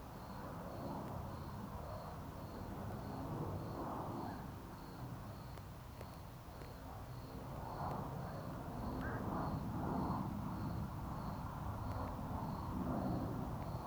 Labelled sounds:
Black-crowned Night Heron (Nycticorax nycticorax)
- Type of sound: nocturnal flight call